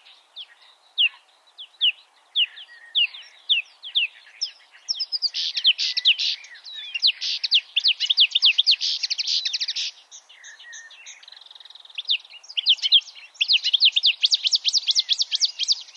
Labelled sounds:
Marsh Warbler (Acrocephalus palustris)
- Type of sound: song